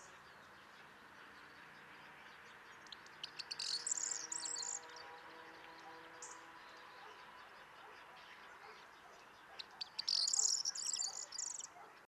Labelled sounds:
Corn Bunting (Emberiza calandra)